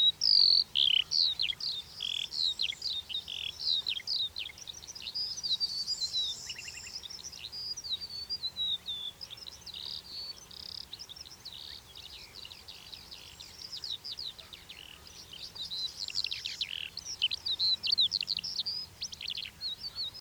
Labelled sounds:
Eurasian Skylark (Alauda arvensis)
- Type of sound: song